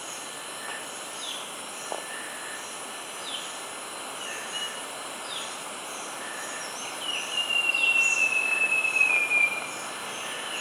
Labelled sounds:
Moustached Babbler (Malacopteron magnirostre)
- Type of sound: song